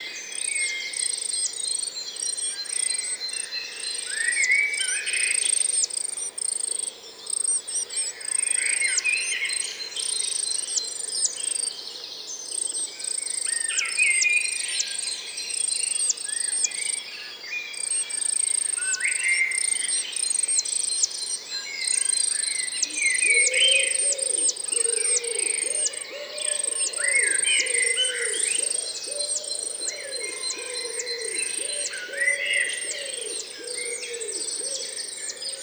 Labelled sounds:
Coal Tit (Periparus ater)
- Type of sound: call
- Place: Redhouse Woods, North Yorkshire, England, United Kingdom
- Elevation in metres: 10
- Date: 2023-04-02 06:20